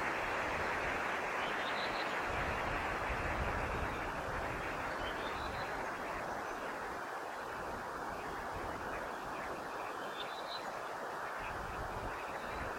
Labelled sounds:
Semicollared Flycatcher (Ficedula semitorquata)
- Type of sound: song